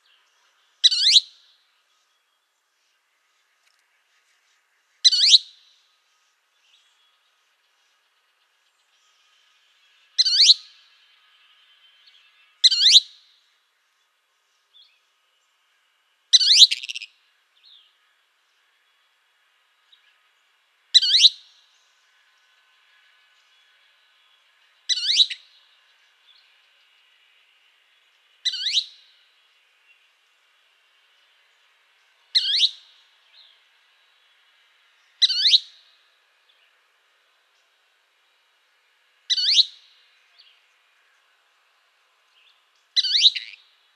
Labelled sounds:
Thick-billed Kingbird (Tyrannus crassirostris)
- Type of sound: call